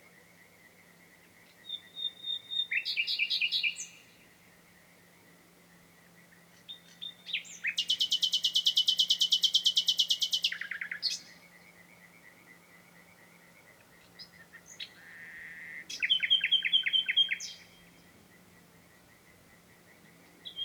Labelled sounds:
Common Nightingale (Luscinia megarhynchos)
- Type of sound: song